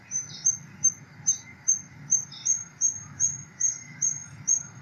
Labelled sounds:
Plain Flowerpecker (Dicaeum minullum)
- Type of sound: call
- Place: Tambon Nam Nao, Amphoe Nam Nao, Chang Wat Phetchabun, Thailand
- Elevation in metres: 850
- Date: 2020-11-21 17:00